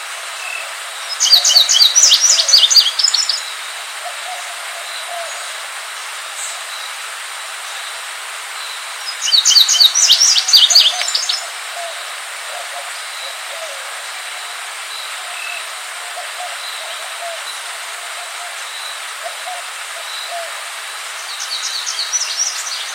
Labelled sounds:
Indigo Bunting (Passerina cyanea)
- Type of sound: song
- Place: Palo Verde Ecological Reserve, Blythe, Riverside County, California, United States
- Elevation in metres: 90
- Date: 2015-05-05 08:30